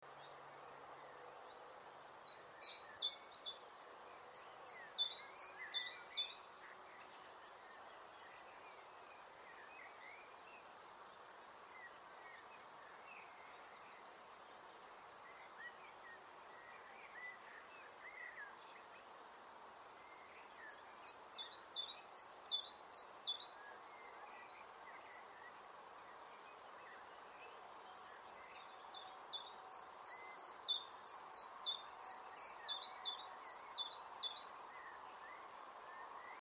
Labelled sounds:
Common Chiffchaff (Phylloscopus collybita)
- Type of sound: song
- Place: Handschuhsheimer Feld, (near Heidelberg), Baden-Württemberg, Germany
- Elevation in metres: 110
- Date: 2019-05-23 18:40